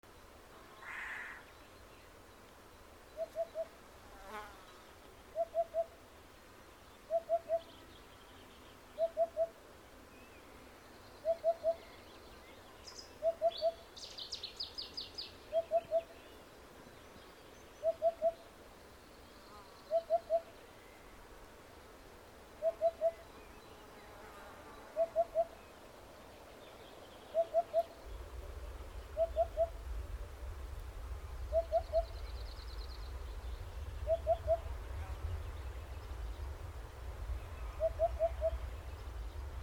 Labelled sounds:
Eurasian Hoopoe (Upupa epops)
- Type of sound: call, song
- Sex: male
- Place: río jándula, sierra de andújar, jaén, andalucía, Spain
- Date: 2017-04-19